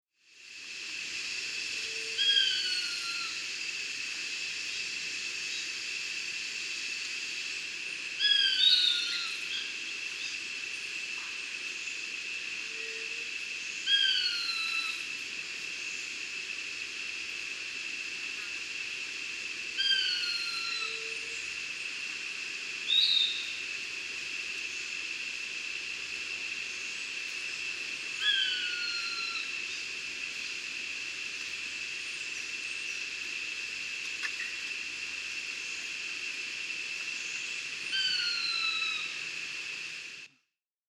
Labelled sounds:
Grey Hawk (Buteo plagiatus)
- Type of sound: call
- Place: Carara NP area, Puntarenas, Costa Rica
- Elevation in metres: 10
- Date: 2010-03-23 09:30